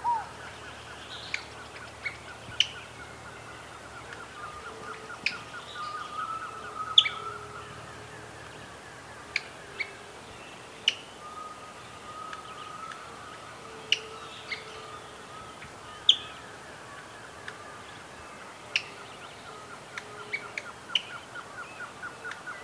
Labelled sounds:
Pearly-vented Tody-Tyrant (Hemitriccus margaritaceiventer)
- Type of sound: call